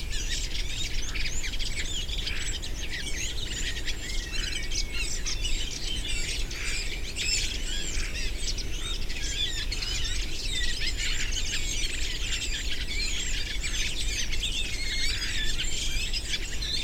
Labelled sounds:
Redwing (Turdus iliacus)
- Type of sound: call